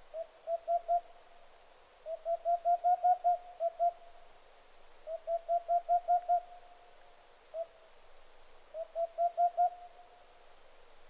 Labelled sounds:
Boreal Owl (Aegolius funereus)
- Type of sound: song